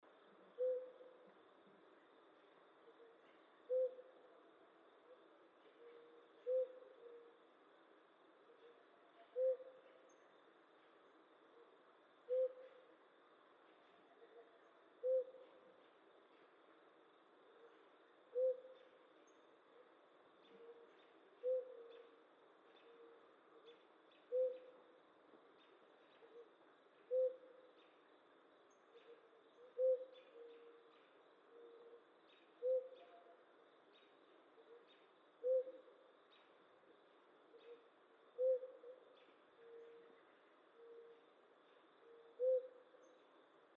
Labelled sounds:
Flammulated Owl (Psiloscops flammeolus)
- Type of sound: song
- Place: Rucker Canyon, Chiricahua Mountains, United States
- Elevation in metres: 1800
- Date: 2015-05-30 19:42
- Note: still somewhat light, somewhat ruddy on the high cliffs; pair No 1